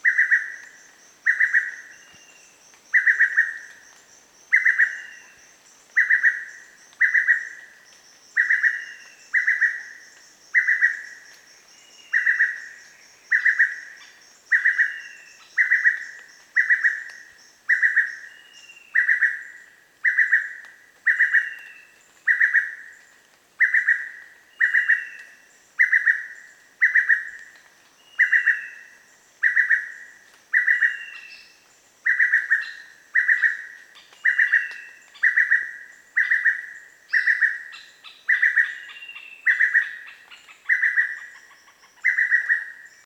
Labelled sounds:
White-crowned Cuckoo (Cacomantis leucolophus)
- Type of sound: song